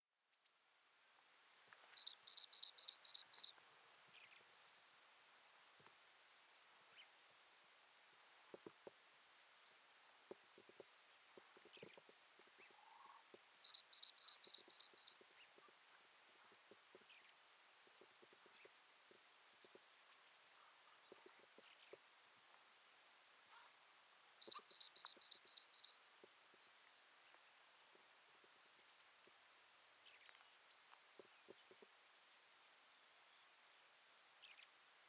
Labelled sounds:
Pallas's Reed Bunting (Emberiza pallasi)
- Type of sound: song
- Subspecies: lydiae
- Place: Sweet Gobi Geolodge, Mongolia
- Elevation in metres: 1400
- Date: 2019-07-24 06:00
- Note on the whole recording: Song of male singing on bushes in sandy desert close to Ger camp. High pass filter at 1kHz/12db applied